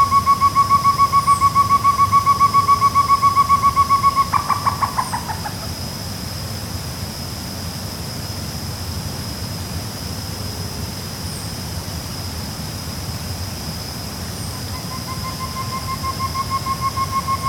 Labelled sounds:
Short-tailed Antthrush (Chamaeza campanisona)
- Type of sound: song